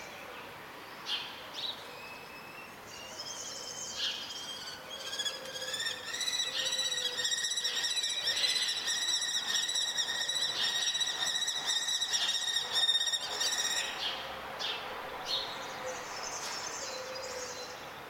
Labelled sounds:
Common Kestrel (Falco tinnunculus)
- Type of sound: call
- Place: Valencia city, Comunidad Valenciana, Spain
- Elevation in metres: 10
- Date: 2020-03-22 07:15
- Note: Recorded within the city. Unmodified file